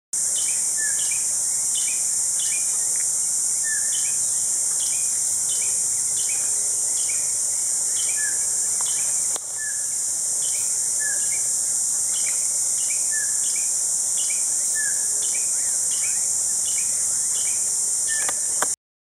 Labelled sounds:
Carolina Wren (Thryothorus ludovicianus)
- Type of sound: call, song
- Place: Monterrey, Monterrey, Nuevo León, Mexico
- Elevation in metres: 700
- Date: 2017-06-23 07:30
- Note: One could be a Carolina Wren the other one I dont know